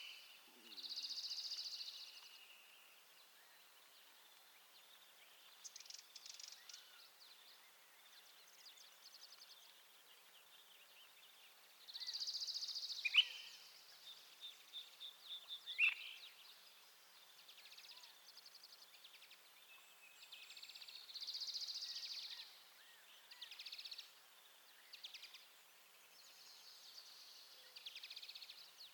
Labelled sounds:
Ash-throated Flycatcher (Myiarchus cinerascens)
- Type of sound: call